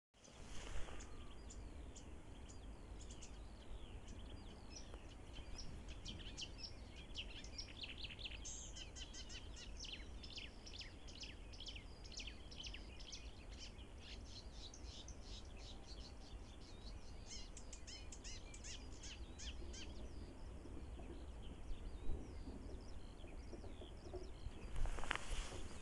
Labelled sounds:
Marsh Warbler (Acrocephalus palustris)
- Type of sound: song
- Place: Örstig, Nyköping Municipality, Södermanlands län, Sweden
- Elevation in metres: 10
- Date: 2021-06-09 06:30